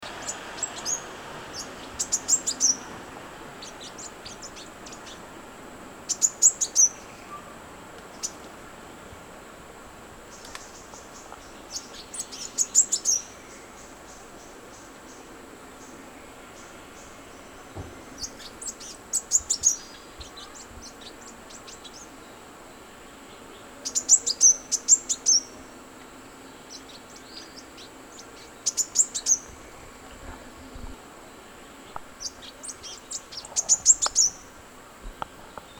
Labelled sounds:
Crimson Sunbird (Aethopyga siparaja)
- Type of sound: call
- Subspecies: siparaja
- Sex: male
- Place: Rainforest Discovery Center, Sepilok, Sabah, Borneo, Malaysia
- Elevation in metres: 30
- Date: 2009-10-14 09:45
- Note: Male foraging in low flowers at edge of the botanic garden